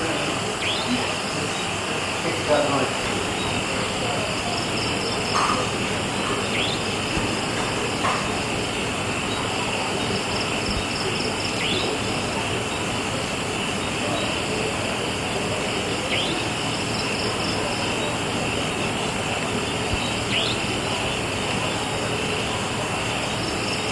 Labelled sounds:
Savanna Nightjar (Caprimulgus affinis)